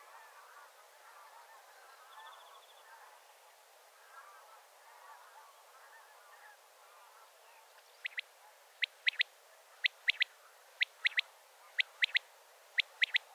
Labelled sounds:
Common Quail (Coturnix coturnix)
- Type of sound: song